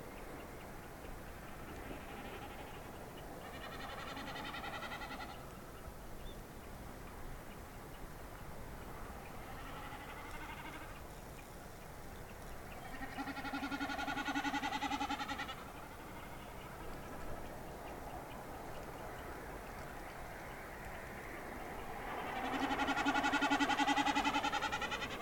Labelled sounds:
Common Snipe (Gallinago gallinago)